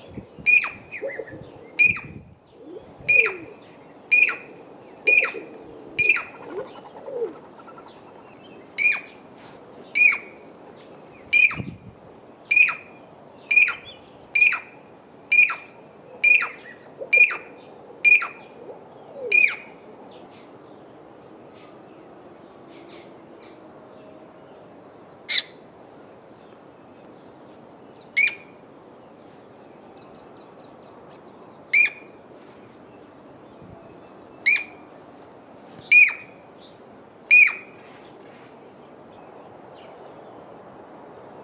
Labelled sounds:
Jacobin Cuckoo (Clamator jacobinus)
- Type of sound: call